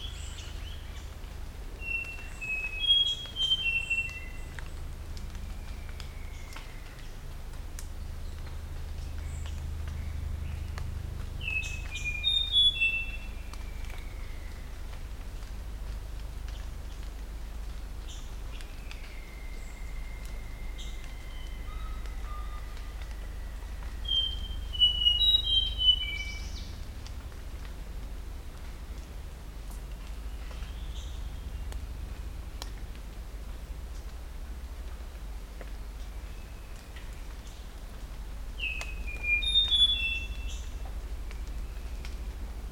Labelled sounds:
Lesser Ground Robin (Amalocichla incerta)
- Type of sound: song